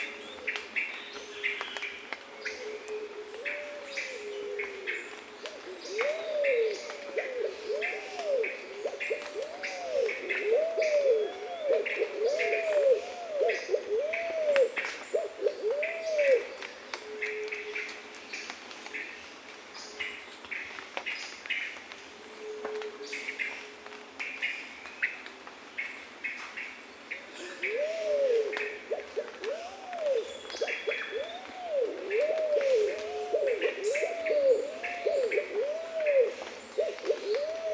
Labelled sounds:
Pale-vented Pigeon (Patagioenas cayennensis)